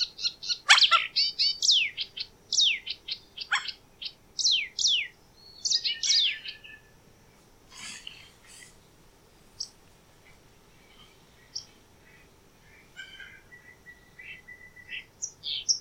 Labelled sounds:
Marsh Warbler (Acrocephalus palustris)
- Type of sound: song